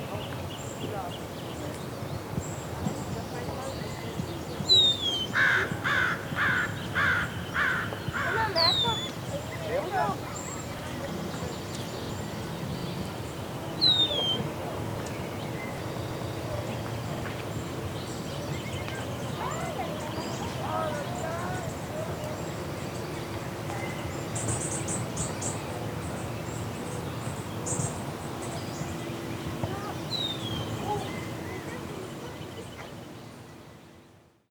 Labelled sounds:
Lesser Goldfinch (Spinus psaltria)
- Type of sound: call